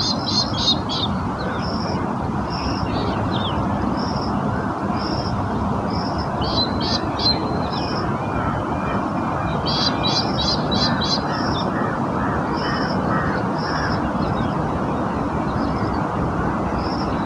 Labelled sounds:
Bronze-winged Jacana (Metopidius indicus)